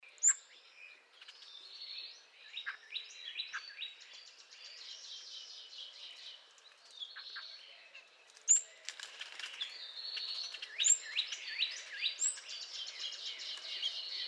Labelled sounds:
Rufous-backed Thrush (Turdus rufopalliatus)
- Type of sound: call
- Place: Arroyo Uvalama, Álamos, Sonora, Mexico
- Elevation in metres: 400
- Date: 2018-05-10 05:48
- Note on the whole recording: high seeps and lower chup calls